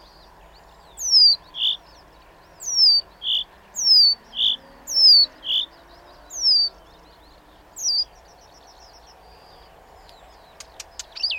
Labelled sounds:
Blyth's Reed Warbler (Acrocephalus dumetorum)
- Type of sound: song